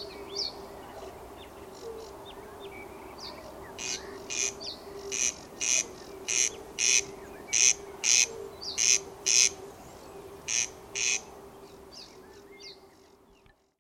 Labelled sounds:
Corn Crake (Crex crex)
- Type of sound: song